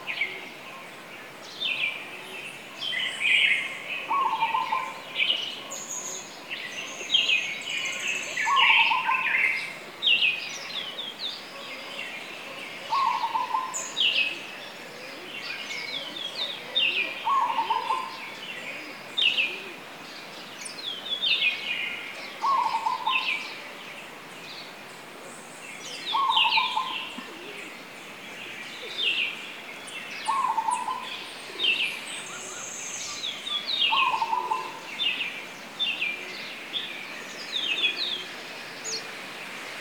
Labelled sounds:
Zebra Dove (Geopelia striata)